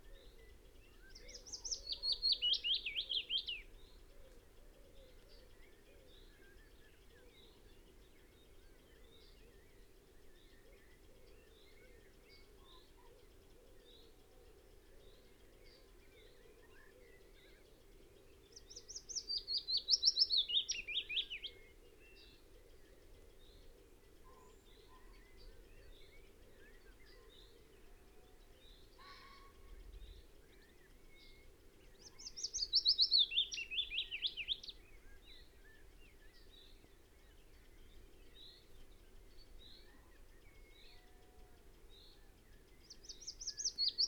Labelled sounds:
Willow Warbler (Phylloscopus trochilus)
- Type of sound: song
- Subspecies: trochilus
- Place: Ryedale District, (near West Lutton), North Yorkshire, England, United Kingdom
- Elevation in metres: 100
- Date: 2021-05-02 06:03